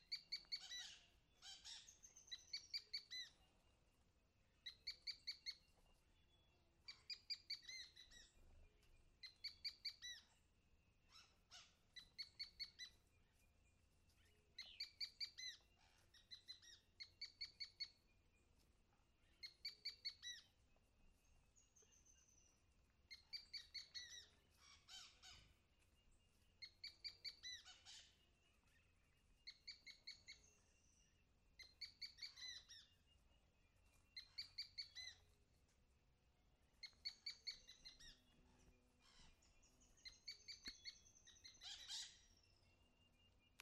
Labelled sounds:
Rusty-headed Spinetail (Synallaxis fuscorufa)
- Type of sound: song